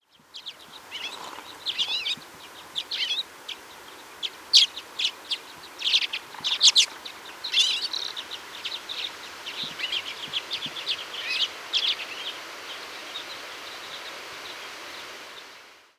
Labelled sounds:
Common Redpoll (Acanthis flammea)
- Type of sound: flight call
- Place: Sandvika, Lierne, Trøndelag, Norway
- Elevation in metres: 480
- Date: 2021-10-21 09:50